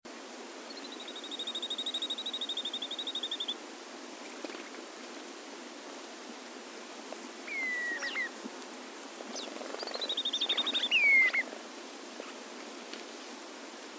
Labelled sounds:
Common Babbler (Argya caudata)
- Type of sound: call, song
- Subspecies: eclipes
- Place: Desert National Park, Thar Desert, near Jaisalmer, Rajasthan, India
- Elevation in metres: 170
- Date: 2013-01-22 08:30